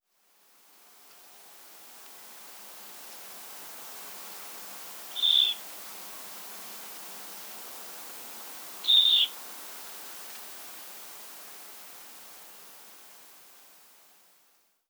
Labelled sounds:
Dunlin (Calidris alpina)
- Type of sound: nocturnal flight call
- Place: Ida Gerhard, Netherlands
- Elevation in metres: 10
- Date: 2023-09-18 04:01